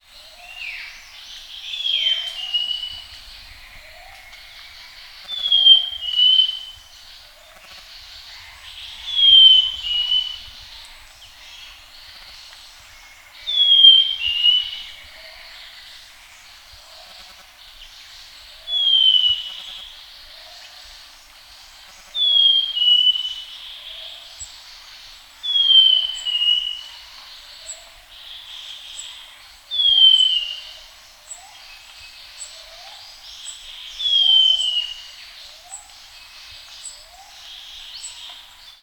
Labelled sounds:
Russet-tailed Thrush (Zoothera heinei)
- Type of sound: call, song
- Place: O'Reilly, Scenic Rim Regional, Queensland, Australia
- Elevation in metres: 1000
- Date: 2017-01-10 06:30